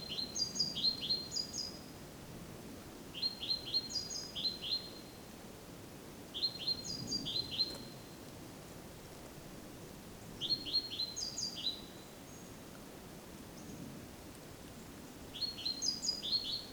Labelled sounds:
Great Tit (Parus major)
- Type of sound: song